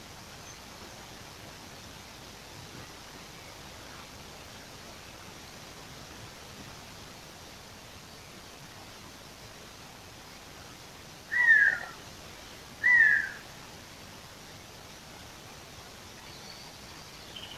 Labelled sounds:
Long-legged Buzzard (Buteo rufinus)
- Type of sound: flight call